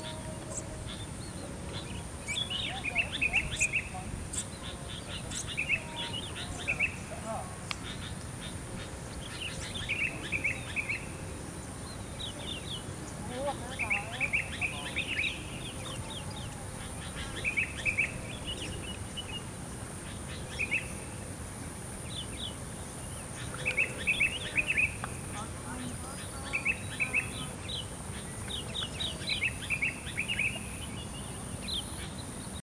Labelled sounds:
Sooty-headed Bulbul (Pycnonotus aurigaster)
- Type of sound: song